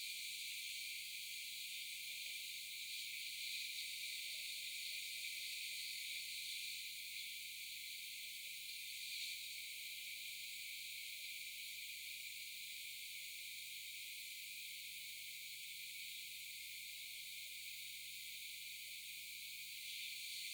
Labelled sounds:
Cyprian Plump Bush-cricket (Isophya mavromoustakisi)
- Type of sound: calling song